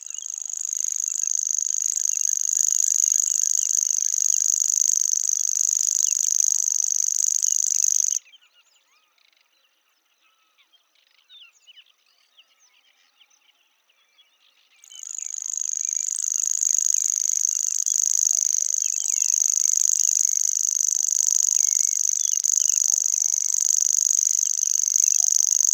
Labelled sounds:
Common Grasshopper Warbler (Locustella naevia)
- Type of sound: song